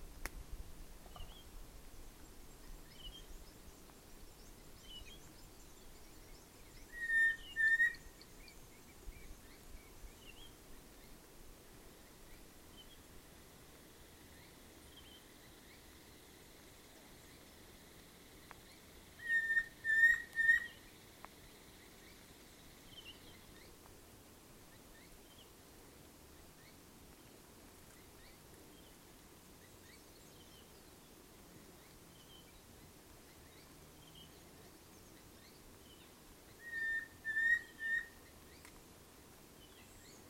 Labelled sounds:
Rufous-faced Antpitta (Grallaria erythrotis)
- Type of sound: song